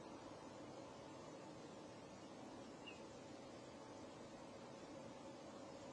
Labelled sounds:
Ortolan Bunting (Emberiza hortulana)
- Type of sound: flight call
- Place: Lekkerkerk, Nederlek, Zuid-Holland, Netherlands
- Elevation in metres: -2
- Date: 2019-08-21 00:00